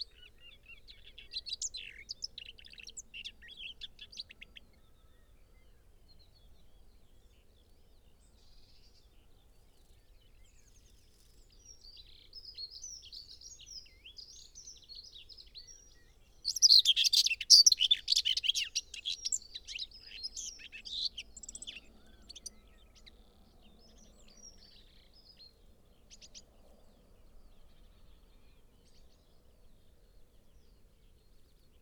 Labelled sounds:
Common Whitethroat (Curruca communis)
- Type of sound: song